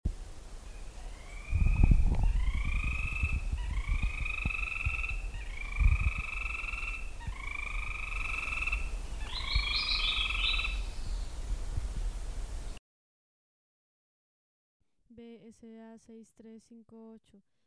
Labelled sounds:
Pale-bellied Tapaculo (Scytalopus griseicollis)
- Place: SFF Iguaque, Colombia
- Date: 2001-06-09